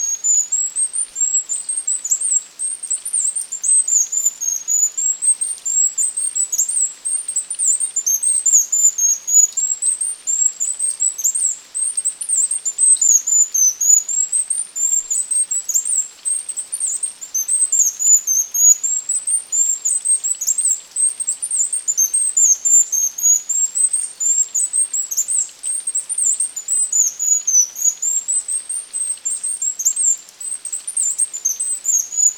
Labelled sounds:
Olive Finch (Arremon castaneiceps)
- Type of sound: song